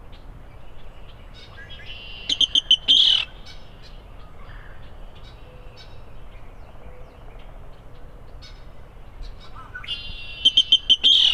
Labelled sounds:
Virginia Rail (Rallus limicola)
- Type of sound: call